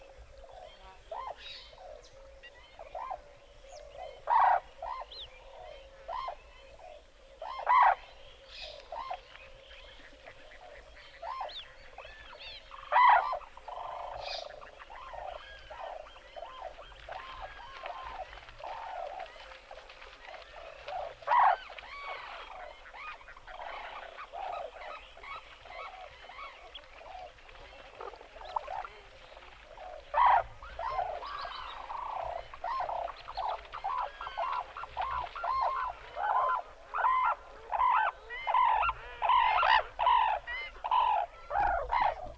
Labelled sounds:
Sarus Crane (Antigone antigone)
- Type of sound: call